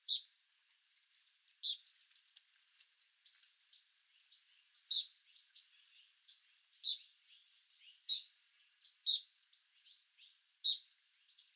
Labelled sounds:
Canyon Wren (Catherpes mexicanus)
- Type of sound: call